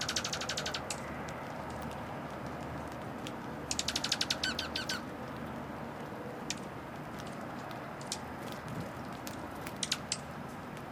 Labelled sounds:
Dark-eyed Junco (Junco hyemalis)